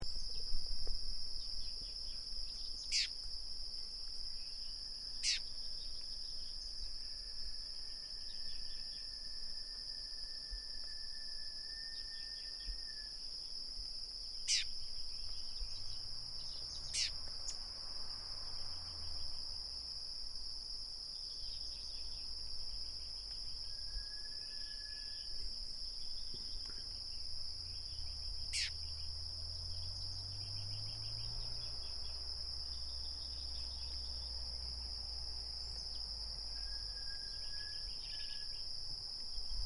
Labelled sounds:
Green Warbler-Finch (Certhidea olivacea)
- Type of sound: call
- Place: Los Gemelos, Santa Cruz, Galapagos, Ecuador
- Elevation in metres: 605
- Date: 2011-04-02 07:50
- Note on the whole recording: scold calls - bus brake squeaking faintly in background